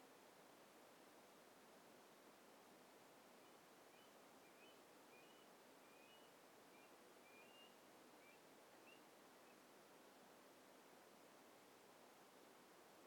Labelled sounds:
Eurasian Stone-curlew (Burhinus oedicnemus)
- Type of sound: song
- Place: Great Britain, Kent, England, United Kingdom
- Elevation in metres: 10
- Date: 2020-04-03 00:17